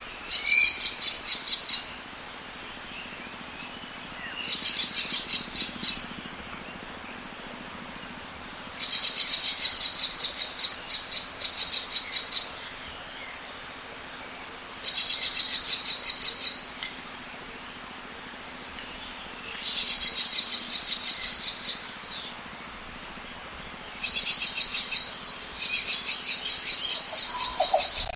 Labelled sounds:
Streaky-breasted Spiderhunter (Arachnothera affinis)
- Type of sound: call
- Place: Carita, West Java, Indonesia
- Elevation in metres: 240
- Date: 2014-09-26 09:00